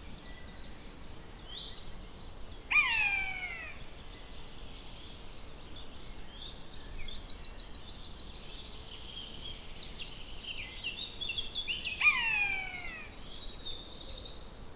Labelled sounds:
Common Buzzard (Buteo buteo)
- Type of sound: call